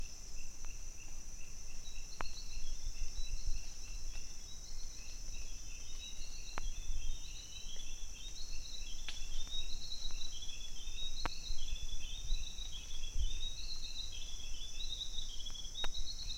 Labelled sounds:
Forest Robin (Stiphrornis erythrothorax)
- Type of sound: song
- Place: Lompole, Bandundu, Mai-Ndombe, Congo (Democratic Republic)
- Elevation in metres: 360
- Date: 2022-12-22